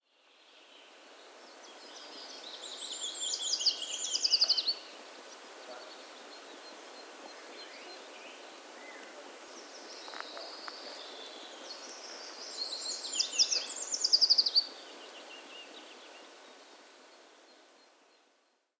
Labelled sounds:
Eurasian Treecreeper (Certhia familiaris)
- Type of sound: song
- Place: Medvastö, Kirkkonummi, Uusimaa, Finland
- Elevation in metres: 0
- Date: 2017-05-21 10:44